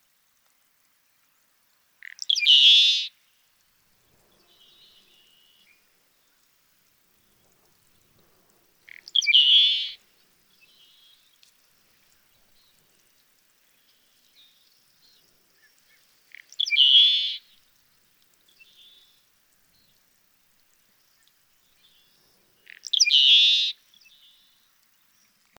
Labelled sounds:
Seaside Sparrow (Ammospiza maritima)
- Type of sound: song